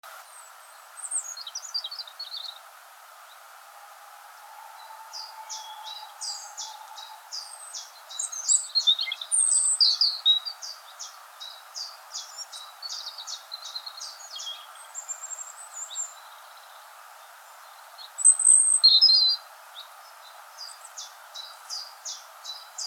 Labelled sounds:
European Robin (Erithacus rubecula)
- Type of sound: song
- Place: augsburg-siebentischwald-ehem. behringer hof, Germany
- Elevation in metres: 500
- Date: 2017-03-28 13:30